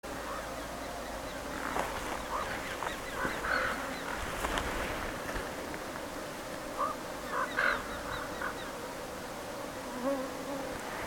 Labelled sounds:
Eurasian Hobby (Falco subbuteo)
- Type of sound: flight call
- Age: adult
- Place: Khonuu, Momskiy Natsional'nyy Ulus, Respublika Sakha (Yakutiya), Russian Federation
- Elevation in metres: 190
- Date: 2021-07-23 07:30